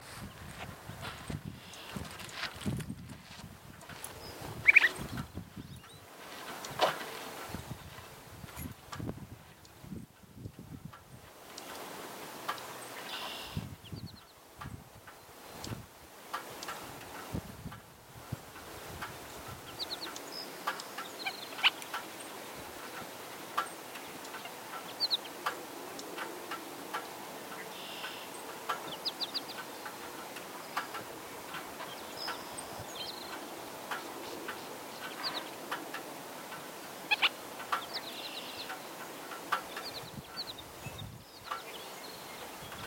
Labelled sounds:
Upland Sandpiper (Bartramia longicauda)
- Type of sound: call
- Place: Peterborough, Peterborough County, Ontario, Canada
- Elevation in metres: 220
- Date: 2016-07-02 06:30
- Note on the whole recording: Calling from telephone pole adjacent to road and hayfields. Continuing in this location from previous years